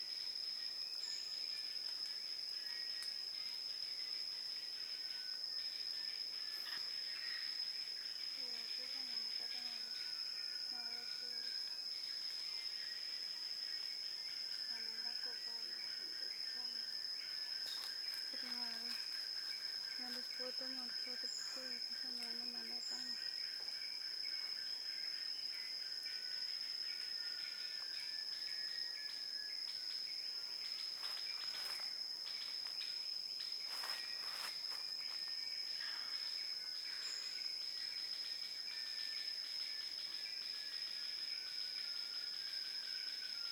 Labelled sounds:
Yellow-whiskered Greenbul (Eurillas latirostris)
- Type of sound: song
- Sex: male
- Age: adult
- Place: Mbam et Djerem National Park, WCS research station for Chimpanzee studies, main camp, Cameroon
- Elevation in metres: 750
- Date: 2019-03-04 08:00
- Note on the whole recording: Heard on forest interior close to the floor of the forest, for me was alone and not taking part of any mixed species flock